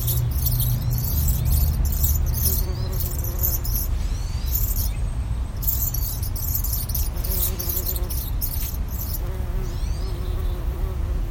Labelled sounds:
Anna's Hummingbird (Calypte anna)
- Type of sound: song